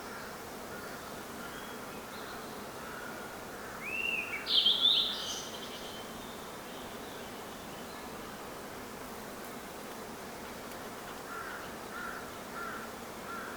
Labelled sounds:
Yellow-rumped Flycatcher (Ficedula zanthopygia)
- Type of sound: song